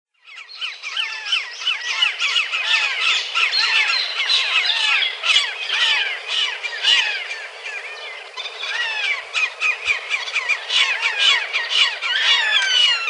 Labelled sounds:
Chimango Caracara (Milvago chimango)
- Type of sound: call
- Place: Saladillo, Buenos Aires, Argentina